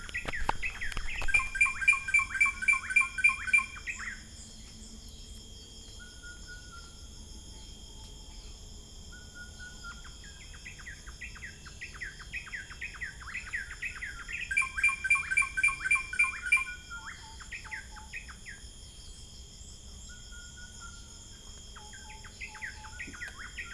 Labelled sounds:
Greater Racket-tailed Drongo (Dicrurus paradiseus)
- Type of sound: song
- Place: Jalan Mungkom, Brunei
- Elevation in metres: 50
- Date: 2019-03-25 07:30